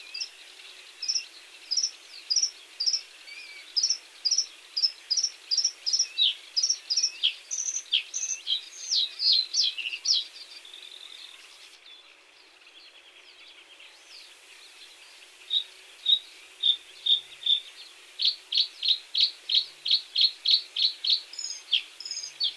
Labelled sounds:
Bluethroat (Luscinia svecica)
- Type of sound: song